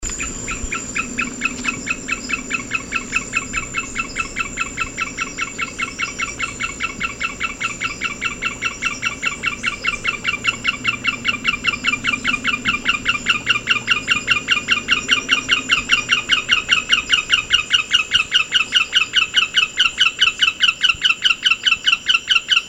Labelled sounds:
El Oro Tapaculo (Scytalopus robbinsi)
- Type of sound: song
- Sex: male
- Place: El Oro: Reserva Buenaventura 9 km WNW Piñas, Ecuador
- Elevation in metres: 900
- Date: 1991-04-15 17:30
- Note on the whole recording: Collected (ZMUC 80104). Original tape XXVIB 270-279